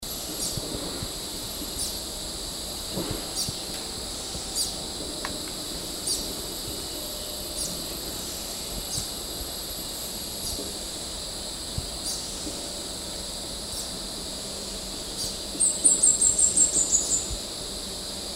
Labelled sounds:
Orange-bellied Flowerpecker (Dicaeum trigonostigma)
- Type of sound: song
- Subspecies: dayakanum
- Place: Rainforest Discovery Center, Canopy Tower, Sepilok, Sandakan, Sabah, Malaysia
- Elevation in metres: 50
- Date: 2009-08-06
- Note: Recorded from the canopy walkway